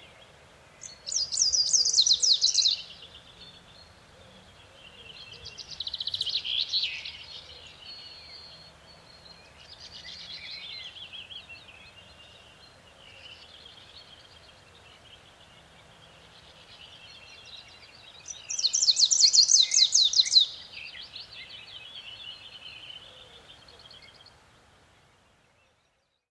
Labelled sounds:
Greenish Warbler (Phylloscopus trochiloides)
- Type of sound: song